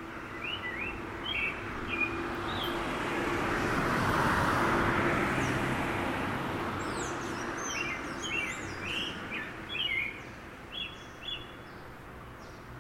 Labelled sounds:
Black-billed Thrush (Turdus ignobilis)
- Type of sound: dawn song